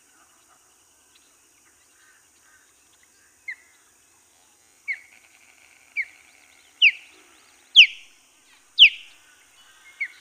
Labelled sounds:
Western Osprey (Pandion haliaetus)
- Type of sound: call